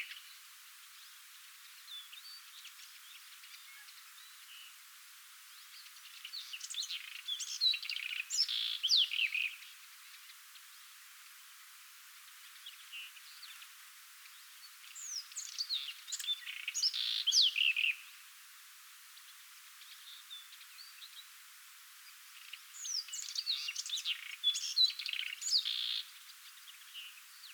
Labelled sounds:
White-throated Robin (Irania gutturalis)
- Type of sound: song